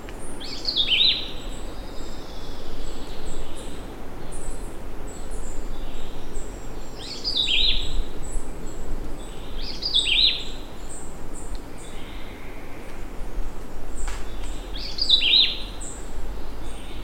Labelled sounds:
Puerto Rican Vireo (Vireo latimeri)
- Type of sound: song